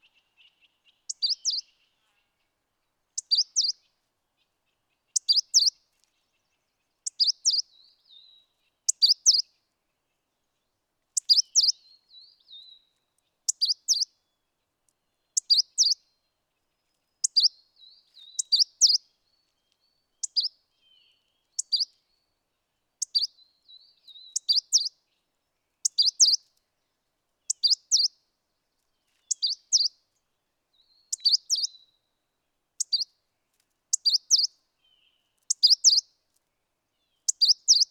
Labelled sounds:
Blyth's Leaf Warbler (Phylloscopus reguloides)